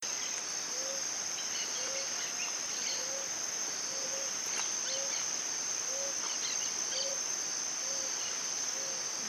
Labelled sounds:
Ruddy Ground Dove (Columbina talpacoti)
- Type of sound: song
- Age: adult
- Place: Monte Alegre, Comunidade Tinguizal Kalunga, Goiás, Brazil
- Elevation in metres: 460
- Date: 2023-03-26 7:49
- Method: in the hand